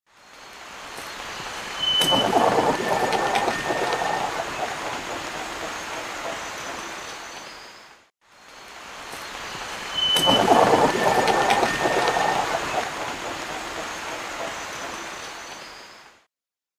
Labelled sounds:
Baudo Guan (Penelope ortoni)
- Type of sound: alarm call
- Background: Stripe-throated Wren at the beginning (single call note)
- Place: Esmeraldas: Playa de Oro, village and vicinity, Río Santiago, Ecuador
- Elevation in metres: 70
- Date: 1999-07-27
- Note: Moore et al. 2013: Bird Sounds of Ecuador DVD Bird flushed from the ground. Looped once